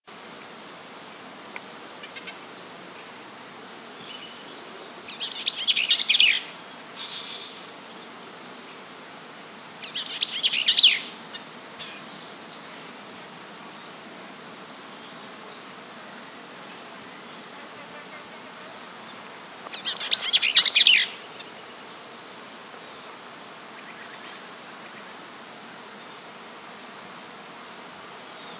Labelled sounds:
Bell's Vireo (Vireo bellii)
- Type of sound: call, song
- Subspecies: arizonae
- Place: Pintail Slough, Havasu NWR, Mohave County, Arizona, United States
- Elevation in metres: 140
- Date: 2014-07-29 08:10
- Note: High pass filter ran and amplified. Along a marshy canal with cottonwoods and mesquite planted on the edges otherwise surrounded by ag fields. Same individual as XC288446